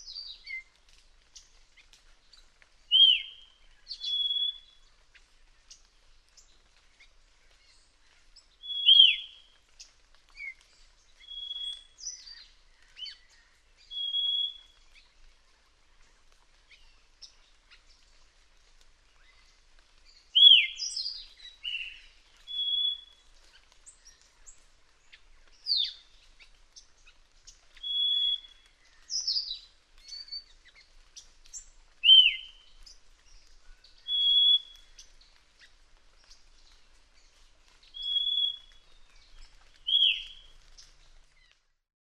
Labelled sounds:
Black-throated Shrike-Tanager (Lanio aurantius)
- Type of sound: call